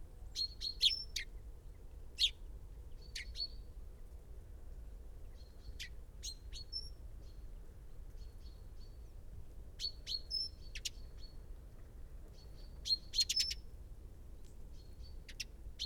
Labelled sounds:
Eurasian Tree Sparrow (Passer montanus)
- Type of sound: call